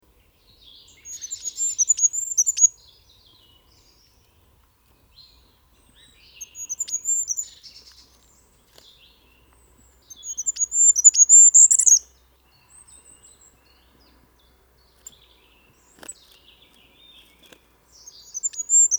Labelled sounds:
Goldcrest (Regulus regulus)
- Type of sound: song
- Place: Stange, Innlandet, Norway
- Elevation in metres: 150
- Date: 2021-05-02 10:26